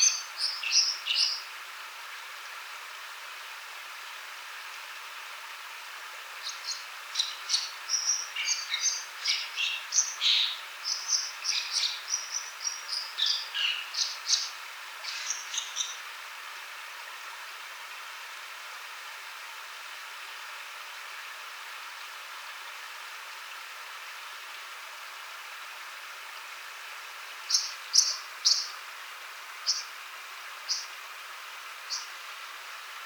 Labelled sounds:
White-throated Dipper (Cinclus cinclus)